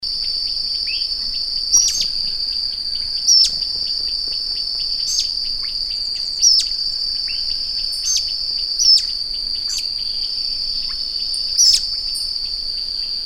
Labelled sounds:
Ochre-cheeked Spinetail (Synallaxis scutata)
- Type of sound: call
- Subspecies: whitii
- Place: Jujuy: trail to Reserva Arrayo Pantanoso, 6.4 km NW El Bananal, Argentina
- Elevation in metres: 665
- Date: 2020-01-18 07:15
- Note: two birds (one a juvenile begging?)